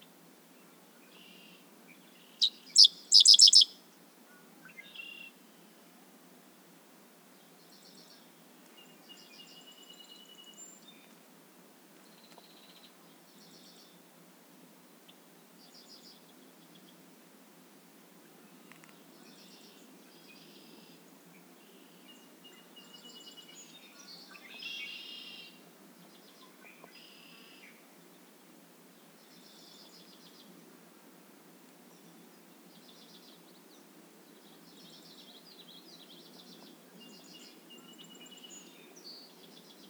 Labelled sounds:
Dickcissel (Spiza americana)
- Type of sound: song